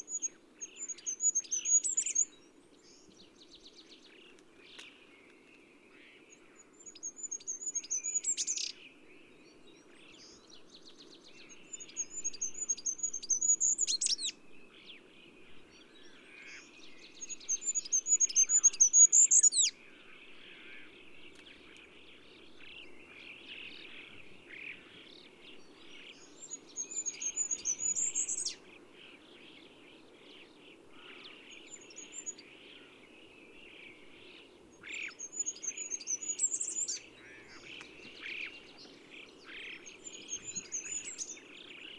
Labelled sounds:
Goldcrest (Regulus regulus)
- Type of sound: song